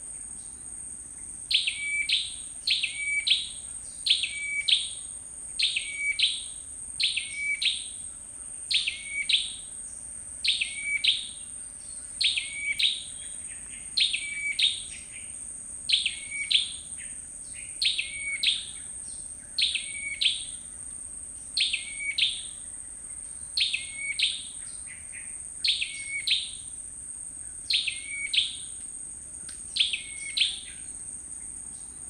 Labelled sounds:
Ashy Tailorbird (Orthotomus ruficeps)
- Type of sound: song
- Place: Mangrove track, Kep (west), Cambodia
- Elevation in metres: 0
- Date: 2013-06-24 17:08
- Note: Playback used (XC70576). The response is almost identical